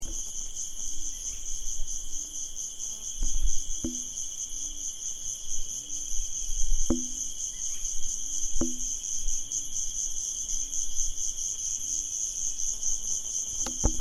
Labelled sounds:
Band-tailed Pigeon (Patagioenas fasciata)
- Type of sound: song
- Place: Andes, Heliconia, Antioquia, Colombia
- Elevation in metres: 1900
- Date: 2017-07-02 08:30
- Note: Same male as XC494321. Seven minutes later